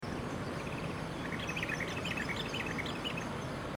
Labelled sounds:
Yellow-vented Bulbul (Pycnonotus goiavier)
- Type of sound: call
- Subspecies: analis
- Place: Nusa Dua lagoon, Nusa Dua, Badung, Bali, Indonesia
- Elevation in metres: 10
- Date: 2011-04-23 09:00
- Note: This bird call was recorded in the background of a video taken at the sewage treatment plant. Bar-winged Prinia and Olive-backed Tailor-bird were seen nearby. This call was originally posted as a mystery recording